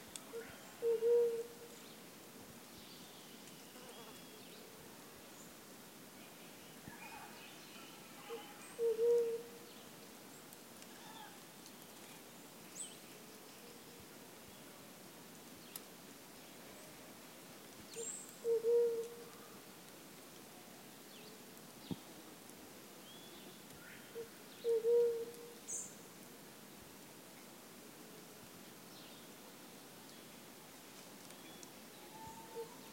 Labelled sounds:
White-tipped Dove (Leptotila verreauxi)
- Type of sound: song